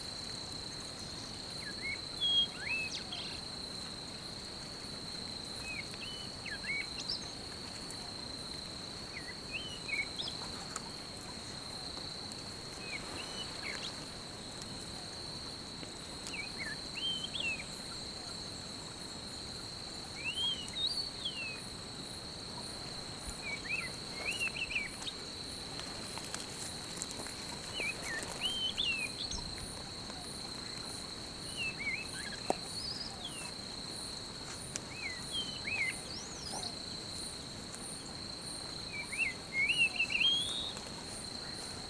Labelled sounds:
Great Thrush (Turdus fuscater)
- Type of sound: song